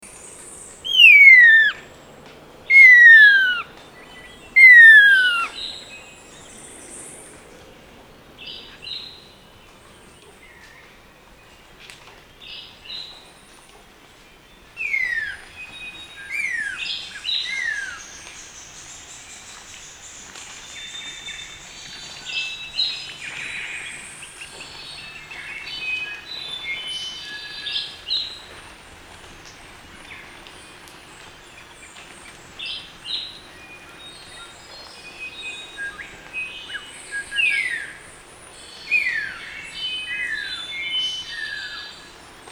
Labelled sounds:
Spotted Woodcreeper (Xiphorhynchus erythropygius)
- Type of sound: song
- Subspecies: erythropygius
- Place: Oaxaca-Tuxtepec Highway, above Valle Nacional, Oaxaca, Mexico
- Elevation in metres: 1600
- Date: 2015-03-24 09:00
- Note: song in response to playback from a bird moving with a large mixed flock in tall, dense cloudforest